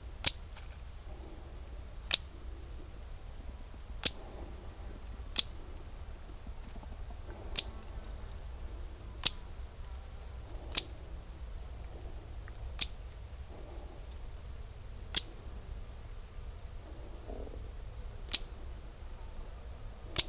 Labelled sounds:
New Zealand Fernbird (Poodytes punctatus)
- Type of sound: call